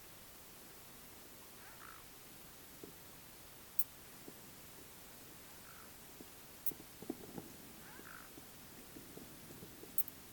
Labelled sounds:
Mute Swan (Cygnus olor)
- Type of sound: call
- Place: Burleydam Pool, Cheshire East, England, United Kingdom
- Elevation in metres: 80
- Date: 2020-08-03 01:25
- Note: Pond on Cheshire farmland. Time between calls shortened. No filters. AudioMoth